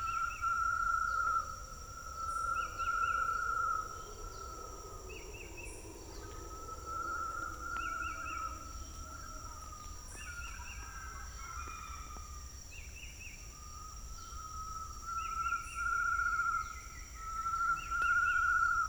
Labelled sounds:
Great Tinamou (Tinamus major)
- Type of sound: song